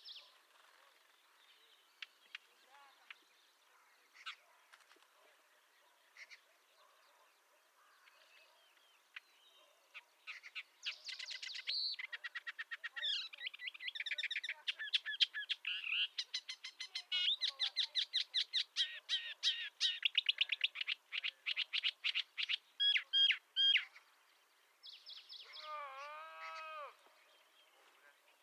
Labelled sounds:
Thick-billed Warbler (Arundinax aedon)
- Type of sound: song